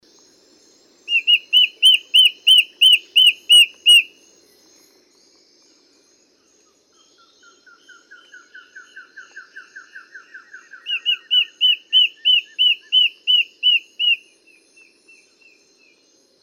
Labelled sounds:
Black-headed Antbird (Percnostola rufifrons)
- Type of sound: Song
- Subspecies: minor
- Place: Brazil São Gabriel da Cachoeira, Amazonas, Brazil
- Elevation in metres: 70
- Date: 2004-08-05 6:24